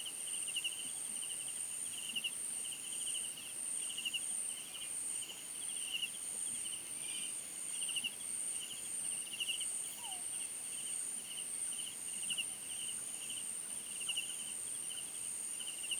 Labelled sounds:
Collared Scops Owl (Otus lettia)
- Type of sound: song